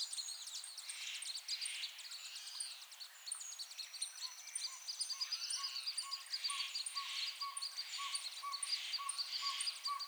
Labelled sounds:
Mountain Pygmy Owl (Glaucidium gnoma)
- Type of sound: call